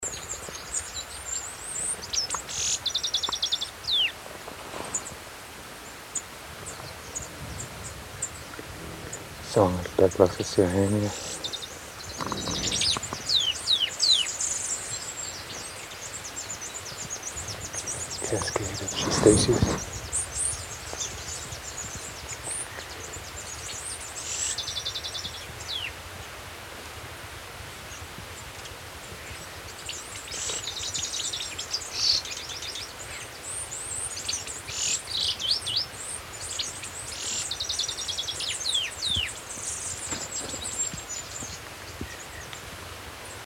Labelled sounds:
Slaty Brushfinch (Atlapetes schistaceus)
- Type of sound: duet, song
- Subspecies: schistaceus
- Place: Antioquia: Páramo de Frontino, Colombia
- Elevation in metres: 3300
- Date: 2004-08-11 06:30
- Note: Tape ref. B 338-347